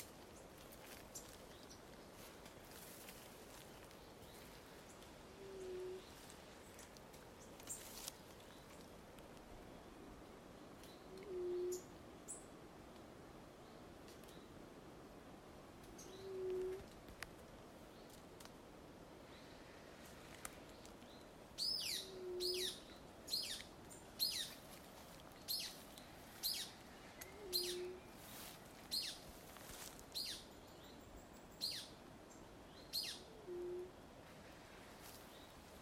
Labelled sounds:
Ruddy Quail-Dove (Geotrygon montana)
- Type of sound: call